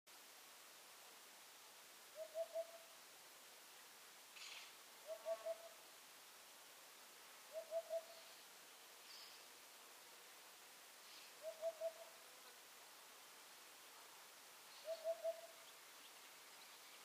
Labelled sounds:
Eurasian Hoopoe (Upupa epops)
- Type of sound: call, song
- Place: la lantejuela, sevilla, andalucía, Spain
- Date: 2016-03-17